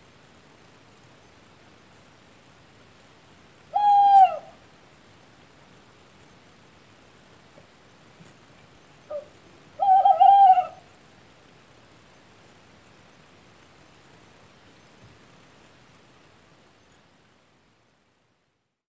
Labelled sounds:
Tawny Owl (Strix aluco)
- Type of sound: call